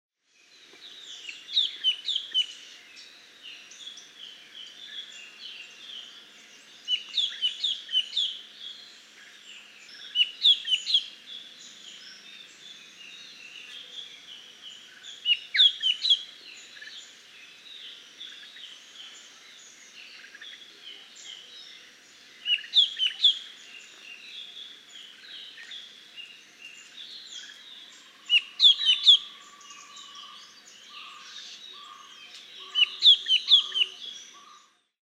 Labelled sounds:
Square-tailed Bulbul (Hypsipetes ganeesa)
- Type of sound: song
- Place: Deshadan Mountain Resort, Munnar, Idukki County, Kerala, India
- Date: 2017-04-14 15:30